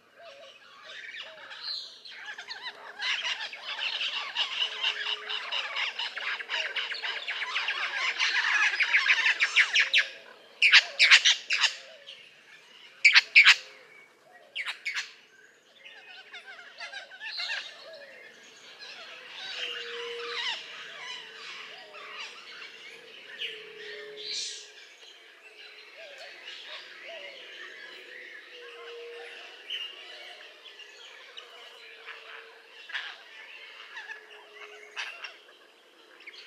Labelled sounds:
White-fronted Amazon (Amazona albifrons)
- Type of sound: call